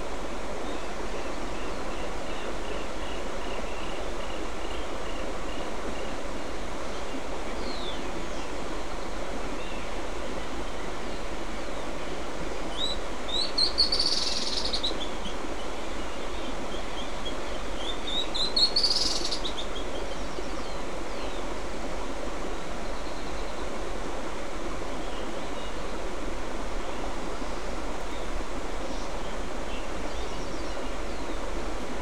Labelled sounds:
Dark-bellied Cinclodes (Cinclodes patagonicus)